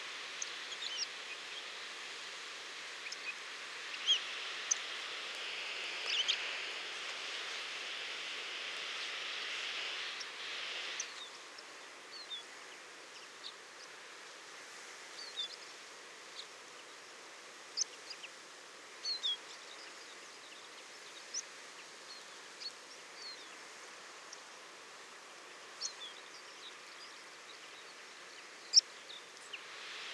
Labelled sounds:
Yellowhammer (Emberiza citrinella)
- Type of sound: flight call
- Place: National Nature Reserve of the Somme (near Saint-Quentin-en-Tourmont), Somme, Hauts-de-France, France
- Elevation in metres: 10
- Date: 2022-10-22 09:00